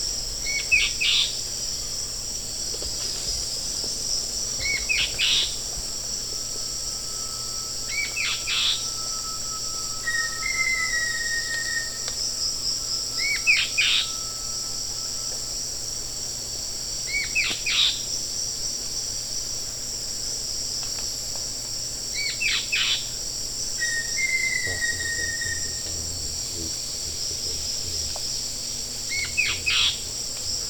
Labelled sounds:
Rondonia Warbling Antbird (Hypocnemis ochrogyna)
- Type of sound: call
- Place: Fazenda Rancho Grande, Rondonia, Brazil
- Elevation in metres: 200
- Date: 1993-11-11
- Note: ID based on location. WPV. Responding to playback